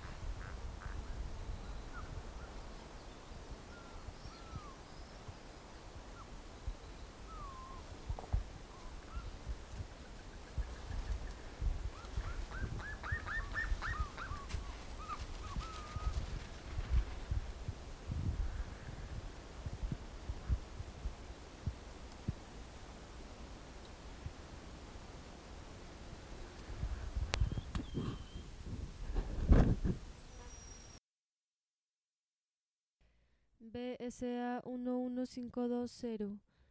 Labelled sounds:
Andean Guan (Penelope montagnii)
- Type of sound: call